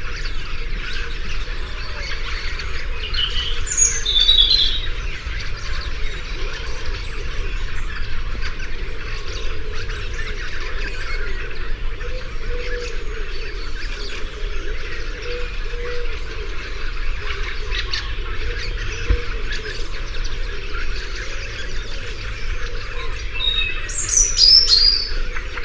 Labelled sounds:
Fieldfare (Turdus pilaris)